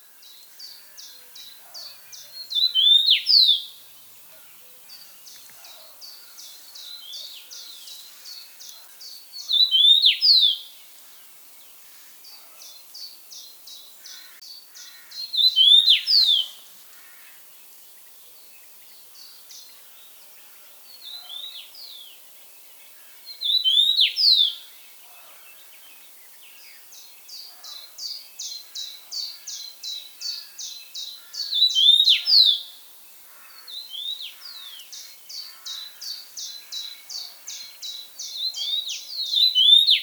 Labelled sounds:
Common Rosefinch (Carpodacus erythrinus)
- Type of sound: song
- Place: Murnauer Moos, Ramsach W Ähndl, near Murnau am Staffelsee, Garmisch-Partenkirchen, Oberbayern, Bayern, Germany
- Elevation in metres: 600
- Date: 2014-06-09 06:16
- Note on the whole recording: Two finches are singing the same motive in an alterphony. It is another motive as in 2012 (XC325194 ) and the tempo is slower. In the background foxes, second half a jogger passing by and a man with dogs who wear bells around their necks - it fits very good to the soundscape of this very special location